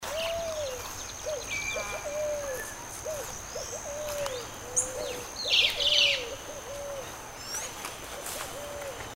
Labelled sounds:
Red-billed Pigeon (Patagioenas flavirostris)
- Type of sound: call
- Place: CATIE campus, Turrialba, Costa Rica
- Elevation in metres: 600
- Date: 2014-01-08 15:30